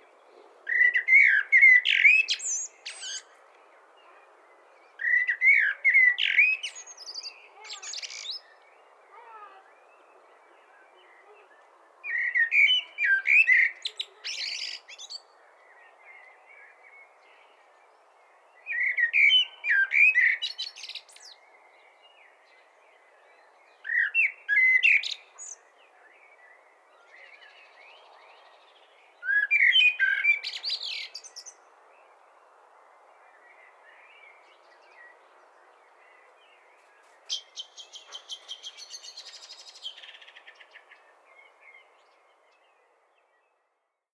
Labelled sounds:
Common Blackbird (Turdus merula)
- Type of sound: song